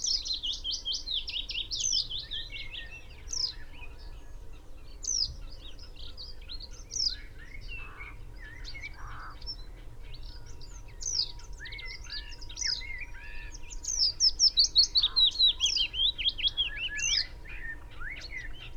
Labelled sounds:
Western Yellow Wagtail (Motacilla flava)